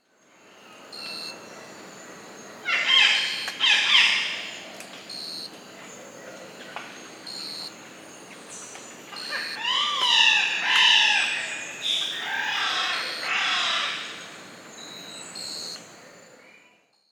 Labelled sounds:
Blue-backed Parrot (Tanygnathus sumatranus)
- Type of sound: call
- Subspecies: sumatranus
- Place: Sulawesi: Tangkoko lowlands, Indonesia
- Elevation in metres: 30
- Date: 2018-05-02 09:30